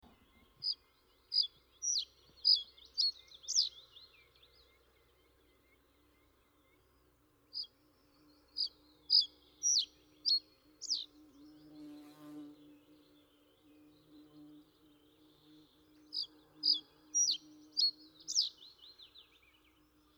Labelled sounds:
Common Reed Bunting (Emberiza schoeniclus)
- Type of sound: song
- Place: Folldal, Hedmark, Norway
- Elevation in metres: 900
- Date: 2020-06-10 08:45